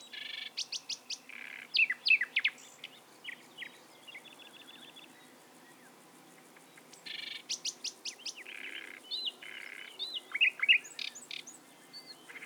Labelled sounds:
Common Nightingale (Luscinia megarhynchos)
- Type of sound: song